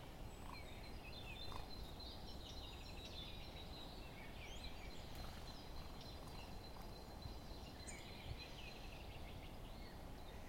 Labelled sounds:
Eurasian Blackcap (Sylvia atricapilla)
- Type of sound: alarm call